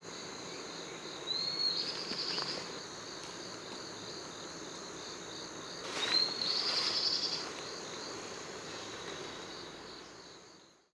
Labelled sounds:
Spot-necked Babbler (Stachyris strialata)
- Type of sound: call
- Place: Phong Nha-Ke Bang National Park, Bo Trach District, Quang Binh province, Vietnam
- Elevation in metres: 260
- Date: 2013-01-13 16:15